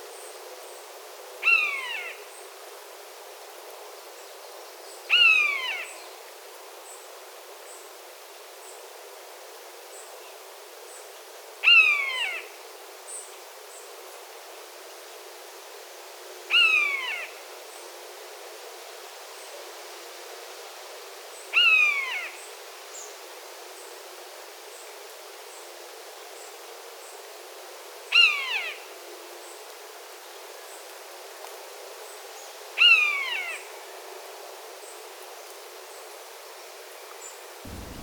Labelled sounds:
Common Buzzard (Buteo buteo)